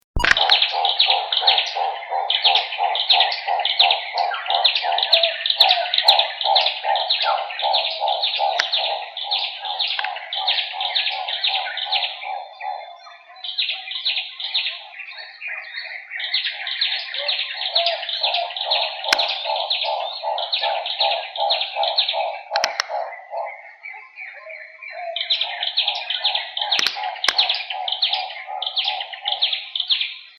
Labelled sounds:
Black-billed Turaco (Tauraco schuettii)
- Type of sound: call
- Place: Mubwindi trail, Ruhija, Bwindi Impenetrable Forest, Uganda
- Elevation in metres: 2153
- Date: 2010-06-17 10:35
- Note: 3-4 birds calling